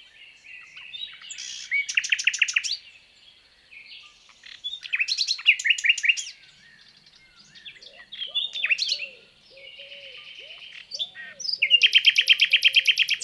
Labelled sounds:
Common Nightingale (Luscinia megarhynchos)
- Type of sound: song